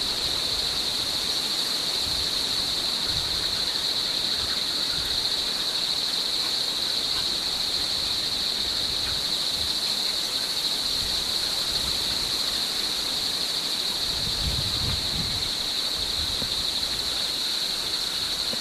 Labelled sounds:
Tanzanian Illadopsis (Illadopsis distans)